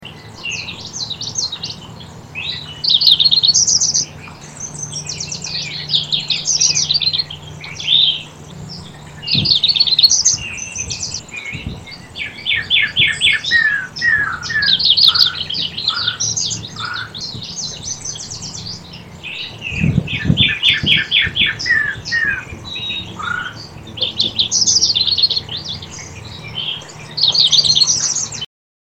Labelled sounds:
Lincoln's Sparrow (Melospiza lincolnii)
- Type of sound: song
- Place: Popple Nature Area/ Webb Park (in Reedsburg, WI), United States
- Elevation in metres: 260
- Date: 2016-05-17 10:00
- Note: The breaks between the calls were cut out